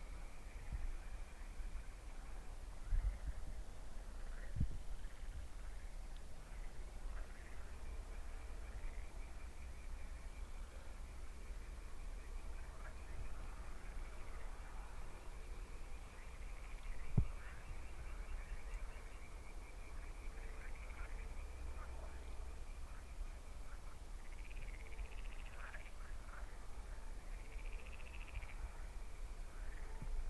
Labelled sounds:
Baillon's Crake (Zapornia pusilla)